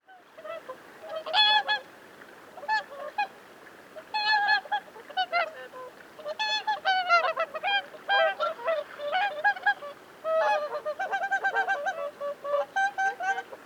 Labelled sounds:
Whooper Swan (Cygnus cygnus)
- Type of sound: call
- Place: Sääre, Saaremaa Parish, Saare County, Estonia
- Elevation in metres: 0
- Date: 2024-02-28 19:30
- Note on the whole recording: Feeding flock on a coastal bay